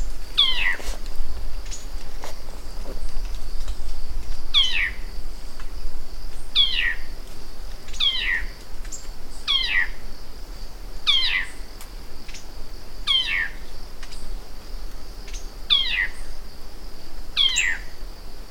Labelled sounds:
Moustached Wren (Pheugopedius genibarbis)
- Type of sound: call